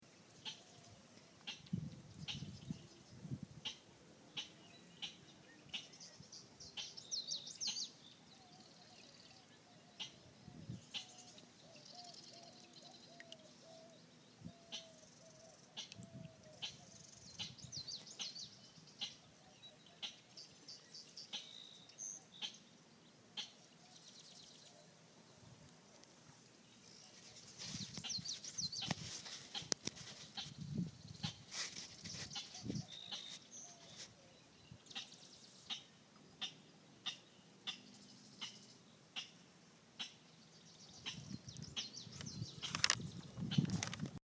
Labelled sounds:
Ridgway's Rail (Rallus obsoletus)
- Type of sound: call
- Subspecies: yumanensis
- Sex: male
- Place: Needles, San Bernardino County, California, United States
- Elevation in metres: 140
- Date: 2015-06-01 07:00
- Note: This is a male Ridgway's Rail typical kek call. This is the same bird as XC253865 and I was probably 20 ft from the birds in a shallow area of open water amidst a dense cattail marsh in the Colorado River. Recording is unmodified and temps were about 90F and sunny